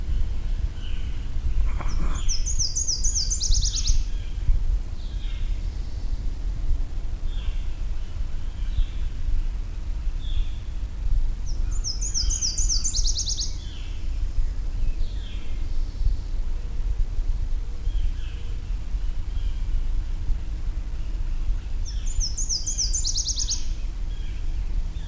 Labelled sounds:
Nashville Warbler (Leiothlypis ruficapilla)
- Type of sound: song
- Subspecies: ruficapilla
- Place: Michigan, Wagner Lake, United States
- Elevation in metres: 300
- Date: 2008-06-27